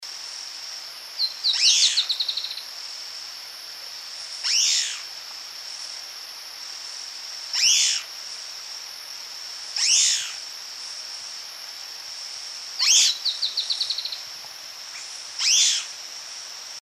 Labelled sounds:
Large-tailed Antshrike (Mackenziaena leachii)
- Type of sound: call
- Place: Cimento Rio Branco, Rio Branco do Sul, Paraná, Brazil
- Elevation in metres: 1020
- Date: 1995-02-17 8:10
- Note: DCB 063-7